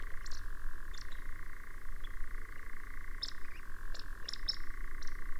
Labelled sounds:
Eurasian Woodcock (Scolopax rusticola)
- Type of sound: call, flight call
- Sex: male
- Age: adult
- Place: Arrondissement de Mons (near Mons), Hainaut, Wallonia, Belgium
- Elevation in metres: 60
- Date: 2020-06-03 22:00
- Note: Call of two males in flight